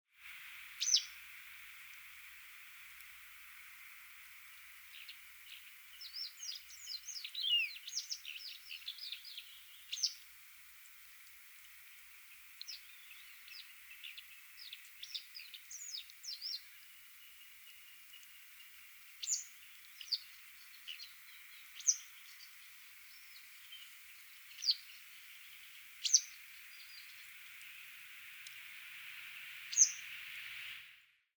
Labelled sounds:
Citrine Wagtail (Motacilla citreola)
- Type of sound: call, subsong
- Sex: male
- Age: adult
- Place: The Biebrza National Park, Poland
- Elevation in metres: 110
- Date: 2020-04-26 19:00